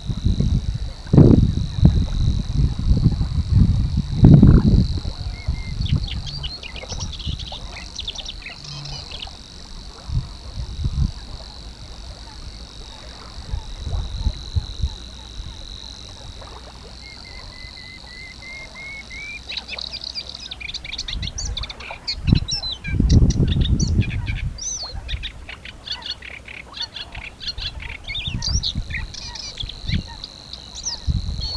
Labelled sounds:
Moustached Warbler (Acrocephalus melanopogon)
- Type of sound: song